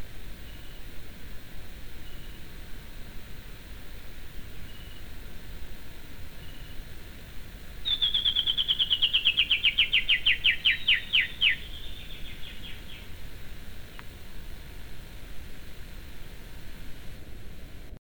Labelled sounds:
White-bellied Antbird (Myrmeciza longipes)
- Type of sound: song